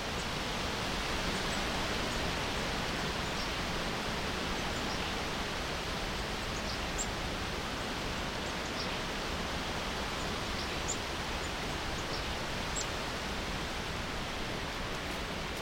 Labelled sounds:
Black-capped Chickadee (Poecile atricapillus)
- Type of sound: call